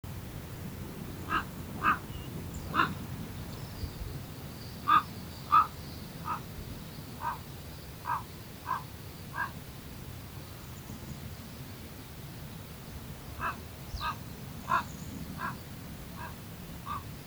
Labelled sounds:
Northern Raven (Corvus corax)
- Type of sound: flight call
- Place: Campo de Argañán (near Villar de la Yegua), Salamanca, Castilla y León, Spain
- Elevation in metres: 700
- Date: 2019-02-20 14:30